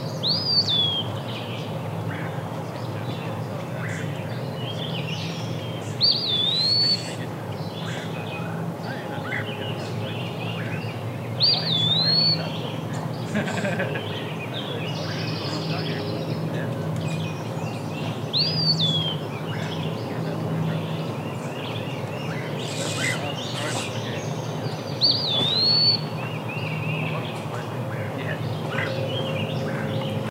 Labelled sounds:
Eastern Wood Pewee (Contopus virens)
- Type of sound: song